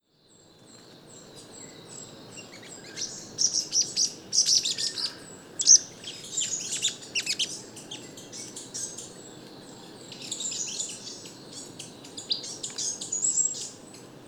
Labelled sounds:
New Zealand Fantail (Rhipidura fuliginosa)
- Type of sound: song
- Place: Pukeatua, Waipa District, Waikato, New Zealand
- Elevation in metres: 460
- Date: 2016-12-13 10:00
- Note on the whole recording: After much flitting about the bird eventually settled down to deliver several complete song phrases